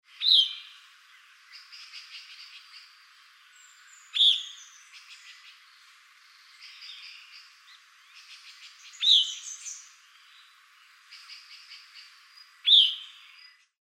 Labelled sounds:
Grey-cheeked Thrush (Catharus minimus)
- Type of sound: call
- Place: Barichara, Santander Department, Colombia
- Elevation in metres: 1000
- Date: 2007-12-01 09:00